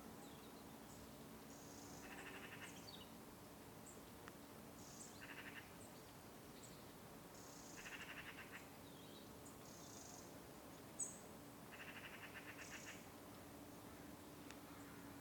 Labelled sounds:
Eurasian Magpie (Pica pica)
- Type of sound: call